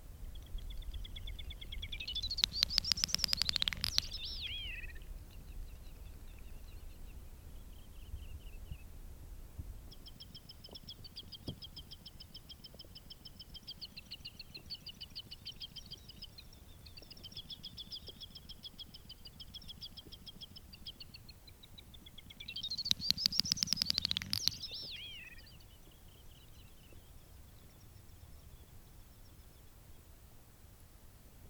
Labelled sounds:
Great Snipe (Gallinago media)
- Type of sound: song